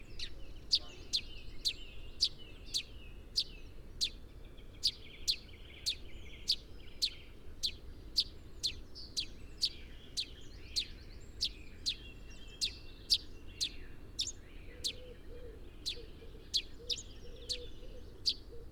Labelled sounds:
Eurasian Tree Sparrow (Passer montanus)
- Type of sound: call